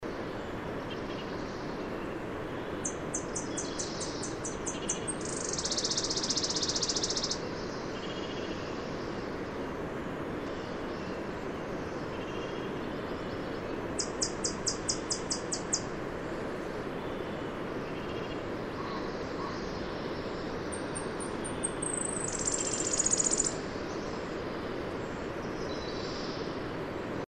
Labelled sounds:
Gansu Leaf Warbler (Phylloscopus kansuensis)
- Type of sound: song
- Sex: male
- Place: Huzhu Mountains, Qinghai, China
- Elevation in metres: 2700
- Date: 2017-07-02 09:30